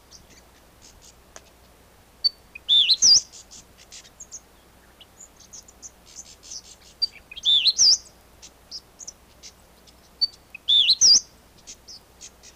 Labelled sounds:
Eastern Bristlebird (Dasyornis brachypterus)